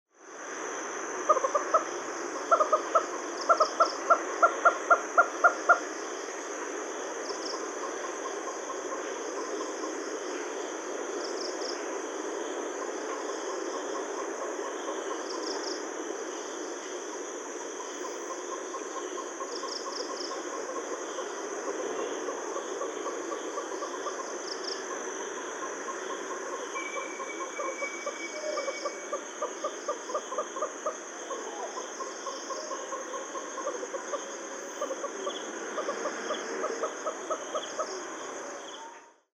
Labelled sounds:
Andaman Scops Owl (Otus balli)